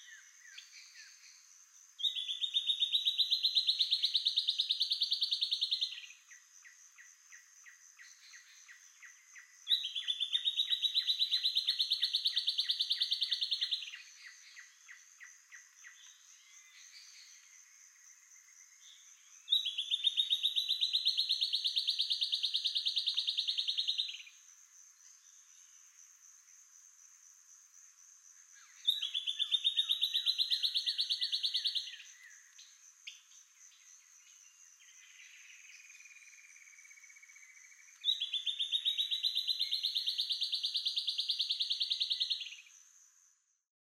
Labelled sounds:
Silvered Antbird (Sclateria naevia)
- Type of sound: song